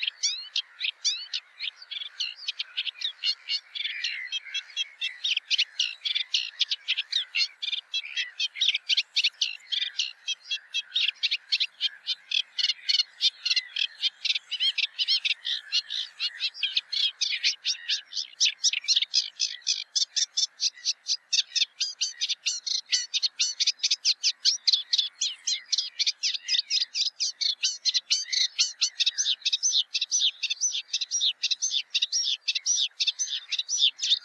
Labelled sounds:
Eurasian Reed Warbler (Acrocephalus scirpaceus)
- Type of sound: song